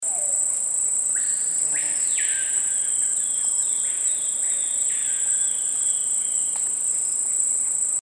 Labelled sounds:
Olivaceous Woodcreeper (Sittasomus griseicapillus)
- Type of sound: song
- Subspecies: axillaris
- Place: Almeirim/Pará, Brazil
- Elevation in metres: 80
- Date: 2011-07-18 17:00